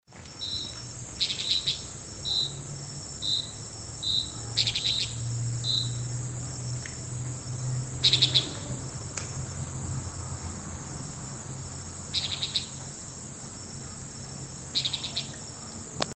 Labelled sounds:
Antillean Nighthawk (Chordeiles gundlachii)
- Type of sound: song
- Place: San Jose de Feliciano, Feliciano, Entre Ríos, Argentina
- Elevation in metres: 70
- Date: 2020-02-23 20:49